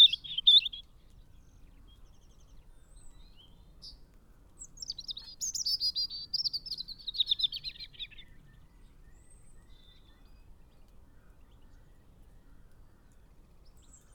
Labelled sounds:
European Robin (Erithacus rubecula)
- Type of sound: song